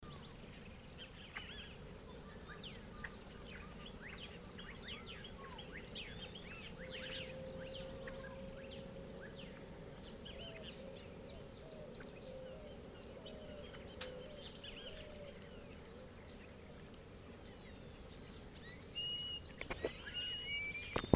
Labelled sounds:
Bronzed Cowbird (Molothrus aeneus)
- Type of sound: call
- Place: Limones, Olancho, Honduras
- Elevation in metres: 800
- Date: 2015-12-18 07:30